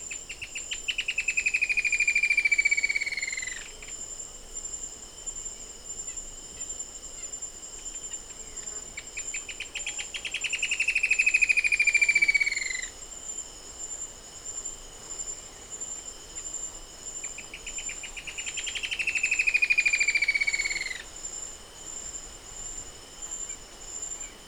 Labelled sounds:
Straight-billed Woodcreeper (Dendroplex picus)
- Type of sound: song